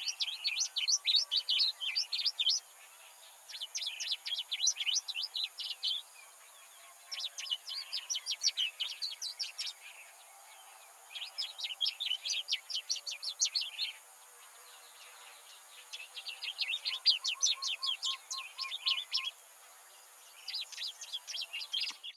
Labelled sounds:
Dusky Warbler (Phylloscopus fuscatus)